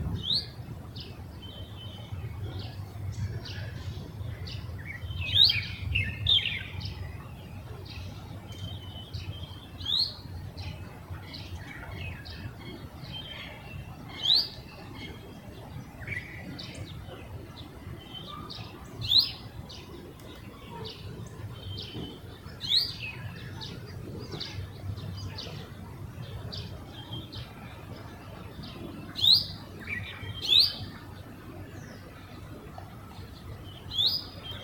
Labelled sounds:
Common Rosefinch (Carpodacus erythrinus)
- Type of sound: call
- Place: 大宁水库及其东部永定河废弃河道, Beijing, China
- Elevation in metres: 45
- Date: 2022-05-04 08:49